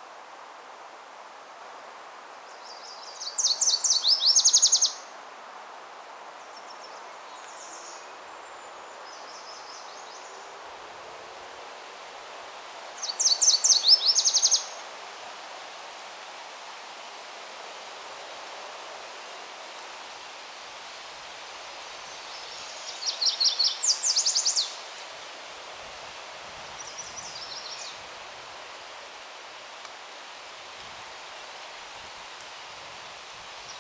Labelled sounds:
American Yellow Warbler (Setophaga aestiva)
- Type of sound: song